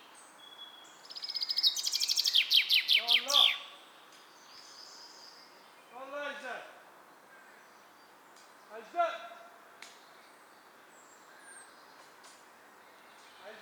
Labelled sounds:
Common Chaffinch (Fringilla coelebs)